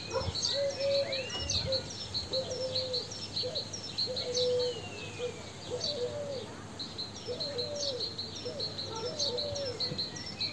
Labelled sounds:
Great Tit (Parus major)